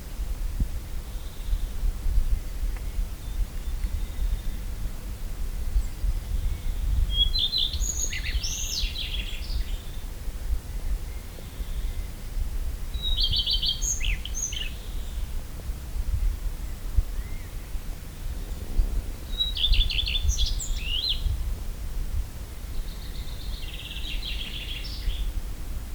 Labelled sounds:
Common Redstart (Phoenicurus phoenicurus)
- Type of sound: song